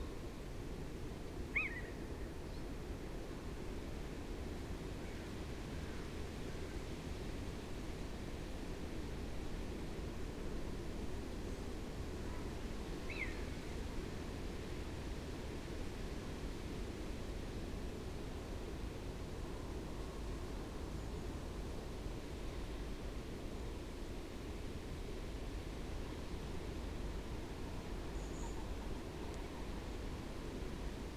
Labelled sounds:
Common Buzzard (Buteo buteo)
- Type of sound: flight call